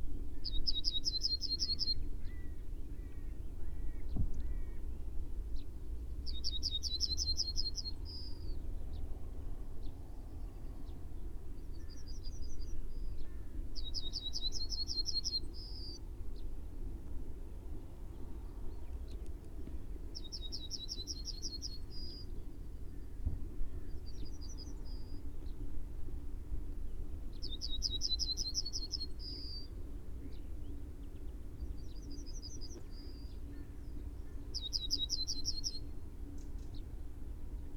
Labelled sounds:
Yellowhammer (Emberiza citrinella)
- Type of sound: song